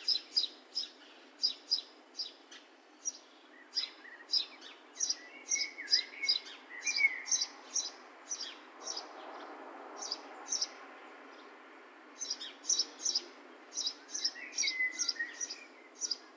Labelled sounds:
House Sparrow (Passer domesticus)